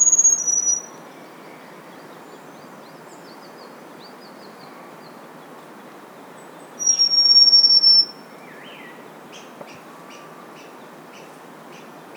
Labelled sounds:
Mountain Tailorbird (Phyllergates cucullatus)
- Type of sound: song